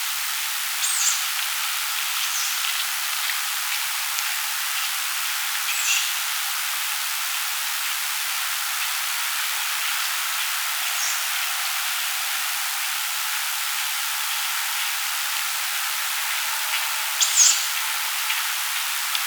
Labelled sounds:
Tawny Owl (Strix aluco)
- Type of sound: begging call
- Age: juvenile
- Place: Lesopark Shcholokovskiy Khutor (near Nizhnij Novgorod), Nizhny Novgorod Urban Okrug, Nizhegorodskaya oblast', Russian Federation
- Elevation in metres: 160
- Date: 2020-05-09 21:27